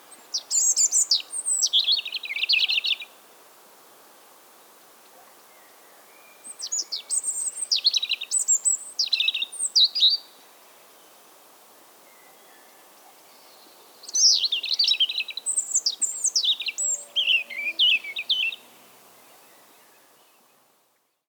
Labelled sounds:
European Robin (Erithacus rubecula)
- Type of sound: song